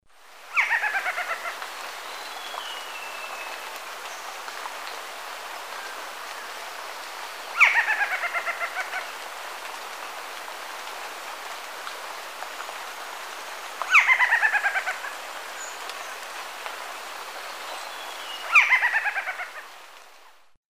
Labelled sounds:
Golden-headed Quetzal (Pharomachrus auriceps)
- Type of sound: alarm calls, long variant
- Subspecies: auriceps
- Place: Pichincha: Tandayapa ridge 3 km SSW Tandayapa, Ecuador
- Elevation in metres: 2250